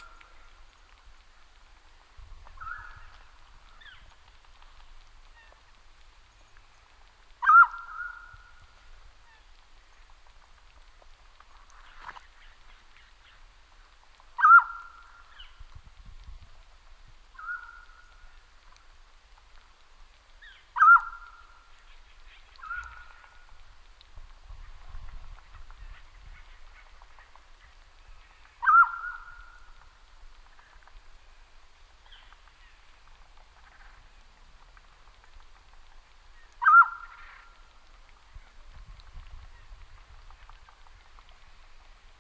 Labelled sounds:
Mountain Quail (Oreortyx pictus)
- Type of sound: song